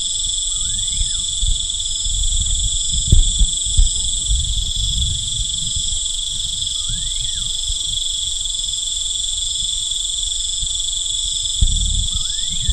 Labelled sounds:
Pauraque (Nyctidromus albicollis)
- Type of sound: song